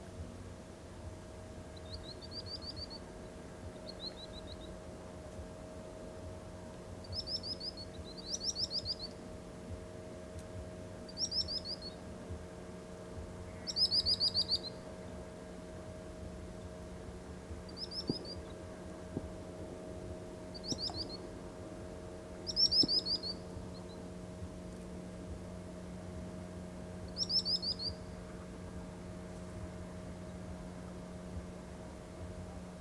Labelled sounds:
Common Sandpiper (Actitis hypoleucos)
- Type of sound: call